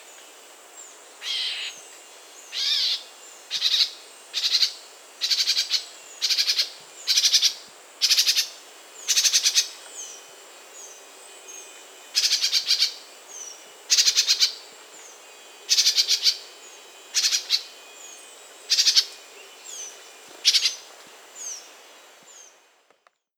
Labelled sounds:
White-breasted Wood Wren (Henicorhina leucosticta)
- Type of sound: call
- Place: Pipeline Road, Colon, Panama
- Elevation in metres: 100
- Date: 2019-02-01 10:00